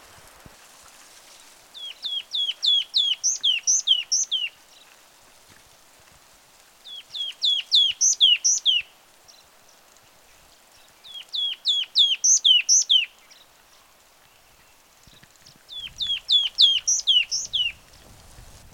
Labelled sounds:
White-naped Tit (Machlolophus nuchalis)
- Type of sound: song